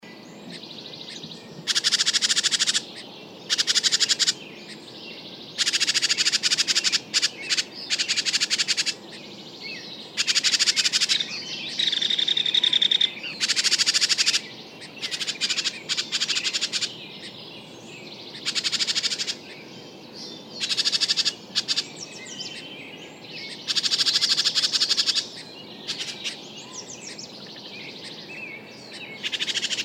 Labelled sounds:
House Wren (Troglodytes aedon)
- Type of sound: call
- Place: Grizzly Slough, Sacramento County, California, United States
- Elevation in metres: 10
- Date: 2018-05-27 06:24
- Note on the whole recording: chatter call